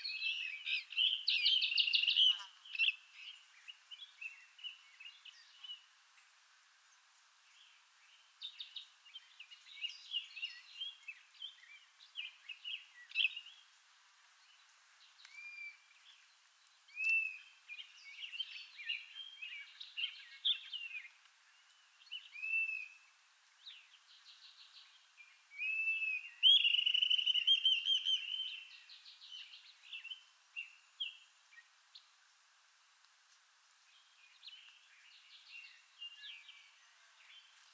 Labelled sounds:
Dusky-capped Flycatcher (Myiarchus tuberculifer)